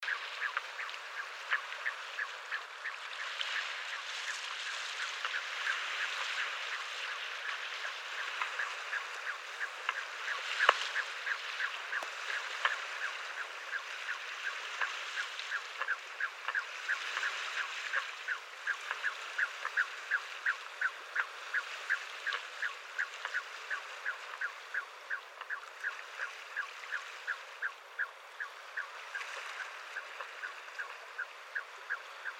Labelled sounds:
Fuegian Steamer Duck (Tachyeres pteneres)
- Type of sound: call
- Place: Porvenir, Región de Magallanes y de la Antártica Chilena, Chile
- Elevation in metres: 10
- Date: 2015-04-15 15:00